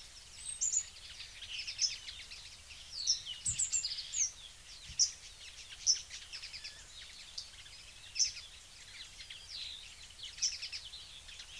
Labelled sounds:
Corn Bunting (Emberiza calandra)
- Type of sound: call